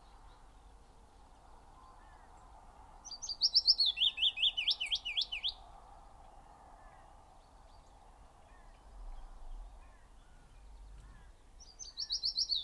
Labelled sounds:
Willow Warbler (Phylloscopus trochilus)
- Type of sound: song